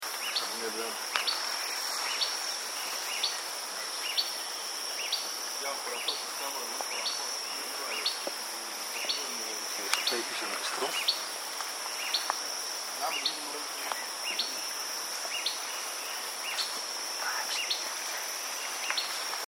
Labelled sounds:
Willcocks's Honeyguide (Indicator willcocksi)
- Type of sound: song
- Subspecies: willcocksi
- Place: Bwindi-Impenetrable National Park, Buhoma, Uganda
- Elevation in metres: 1500
- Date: 2014-01-22